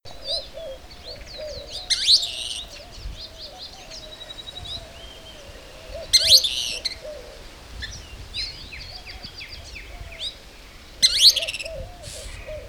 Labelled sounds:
Thick-billed Kingbird (Tyrannus crassirostris)
- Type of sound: call, song
- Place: Arivaca Creek, Buenos Aires NWR, Pima County, Arizona, United States
- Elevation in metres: 1100
- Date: 2015-04-23 06:30
- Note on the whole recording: "singing" after an aggressive interaction with another TBKI. At least 3 birds in the area. Bird less than 15 meters from the recordist